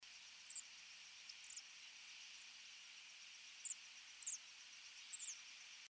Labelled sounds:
American Robin (Turdus migratorius)
- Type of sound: flight call
- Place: Lower Moreland (near Huntingdon Valley), Montgomery, Pennsylvania, United States
- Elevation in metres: 40
- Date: 2015-10-13 07:00